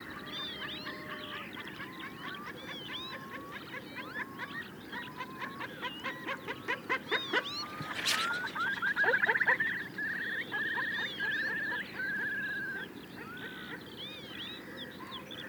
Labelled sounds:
Black Grouse (Lyrurus tetrix)
- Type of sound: flight call
- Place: Northumberland, England, United Kingdom
- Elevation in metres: 280
- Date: 2016-04-15 06:30